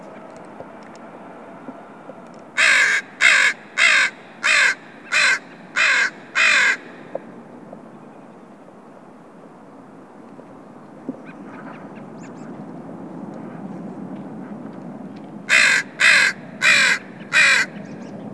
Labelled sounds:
American Crow (Corvus brachyrhynchos)
- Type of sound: call
- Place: Deception Pass-Bowman Bay, Skagit County, Washington, United States
- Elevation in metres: 10
- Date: 2015-02-11 13:30
- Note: To me this individual sounds somewhat intermediate between American and Northwestern Crow (but maybe more American?) and is from the hybrid zone. Since there isn't a good way to upload hybrid swarms like this I uploaded it as American Crow. It was paired with an individual that sounded more Northwestern to me, but I was unable to get a recording of that bird. Both birds were feeding on the beach and in a parking lot. Recording amplified and slightly clipped from a longer cut (clipped because of airplane noise)